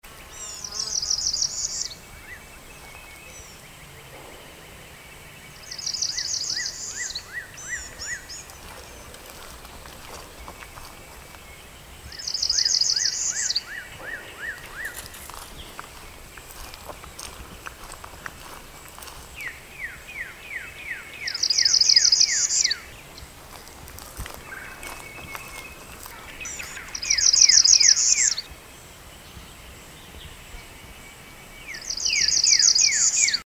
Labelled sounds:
Northern Parula (Setophaga americana)
- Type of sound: song
- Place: Arthur R. Mitchell Loxahatchee Natonal Wildlife Refuge, Palm Beach, Florida, United States
- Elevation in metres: 0
- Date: 2013-04-13 11:30